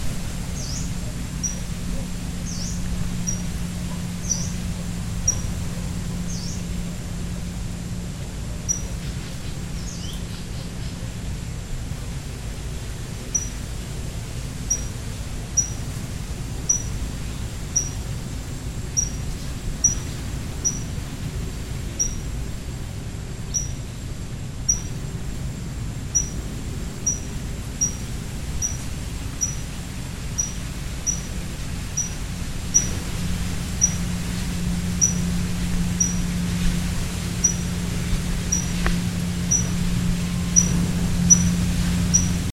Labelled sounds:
Pale-legged Leaf Warbler (Phylloscopus tenellipes)
- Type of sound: call
- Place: Hà Nội, Vietnam
- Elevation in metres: 20
- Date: 2015-10-02 16:00
- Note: a series of fast calls Autumn passage migrant